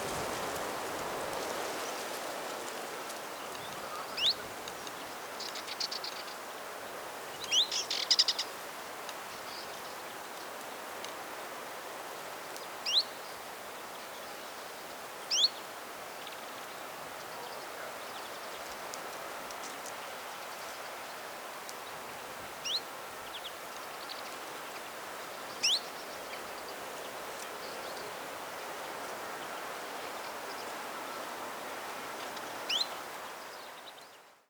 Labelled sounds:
Common Chiffchaff (Phylloscopus collybita)
- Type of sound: call